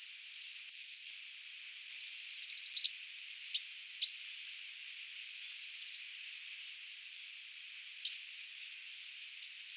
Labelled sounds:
Green-tailed Sunbird (Aethopyga nipalensis)
- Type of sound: alarm call, call
- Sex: male
- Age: adult
- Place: Thungri, India
- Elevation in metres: 2600
- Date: 2024-02-23 10:30
- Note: calls of a male after playback of Collared Owlet